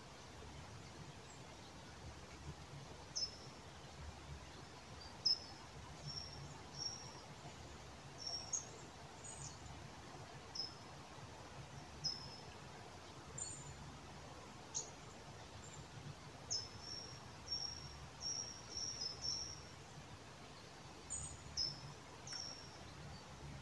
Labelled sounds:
Short-toed Treecreeper (Certhia brachydactyla)
- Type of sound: call